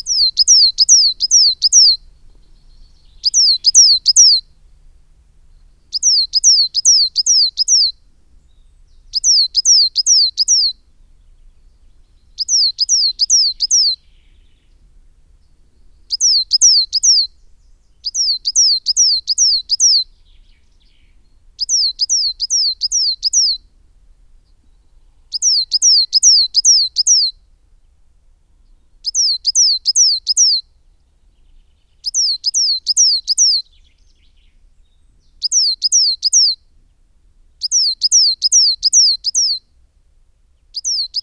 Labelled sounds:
Coal Tit (Periparus ater)
- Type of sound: song